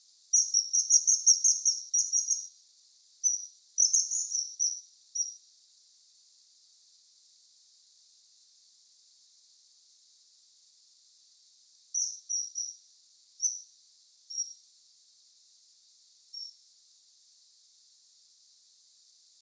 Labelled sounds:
Common Kingfisher (Alcedo atthis)
- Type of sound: flight call